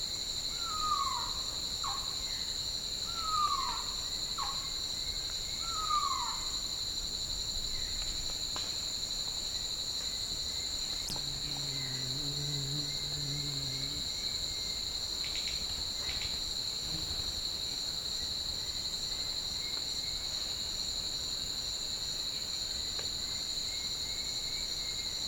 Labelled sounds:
Pavonine Quetzal (Pharomachrus pavoninus)